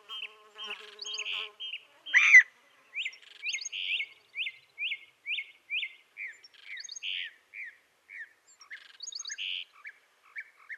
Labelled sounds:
Scaled Quail (Callipepla squamata)